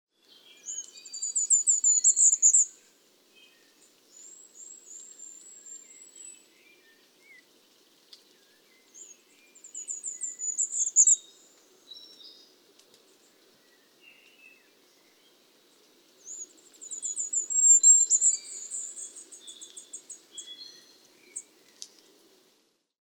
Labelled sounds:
Madeira Firecrest (Regulus madeirensis)
- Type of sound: song
- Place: Madeira, Madeira, Portugal
- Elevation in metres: 850
- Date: 2017-06-03 10:15